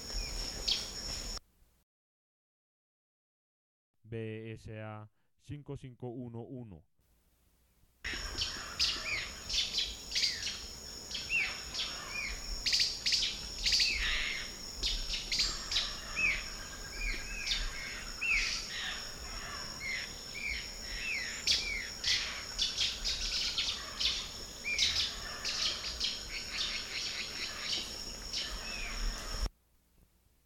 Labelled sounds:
Black-chinned Antbird (Hypocnemoides melanopogon)